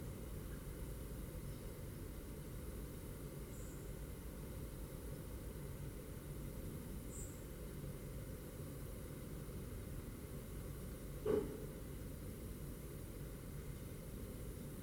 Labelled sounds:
Common Blackbird (Turdus merula)
- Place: Barcelona, Barcelona, Catalunya, Spain
- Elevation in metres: 80
- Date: 2022-09-11 07:30